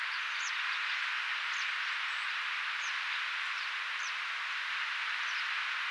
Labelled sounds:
Citrine Wagtail (Motacilla citreola)
- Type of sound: call
- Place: Baikal Ringing Station, Tankhoy, Irkutsk, Russian Federation
- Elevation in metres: 440
- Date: 2018-05-18 05:49